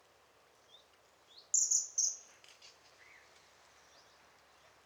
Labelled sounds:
Common Kingfisher (Alcedo atthis)
- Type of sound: alarm call, call
- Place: Herblay, Val-d'Oise, Île-de-France, France
- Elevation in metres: 20
- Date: 2019-11-24 08:30